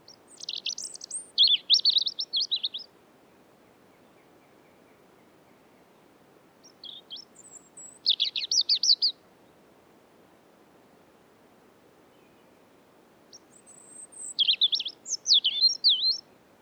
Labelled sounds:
European Robin (Erithacus rubecula)
- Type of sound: song